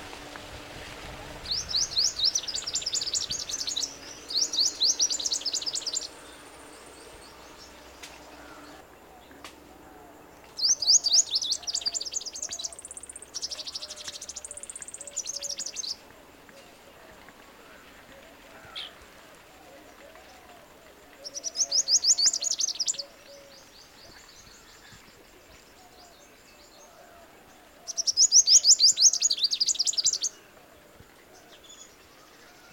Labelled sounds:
Purple Sunbird (Cinnyris asiaticus)
- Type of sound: song